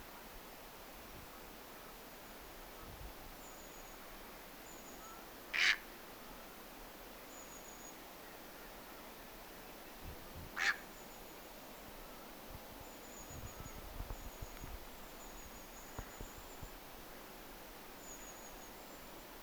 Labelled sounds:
Little Egret (Egretta garzetta)
- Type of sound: call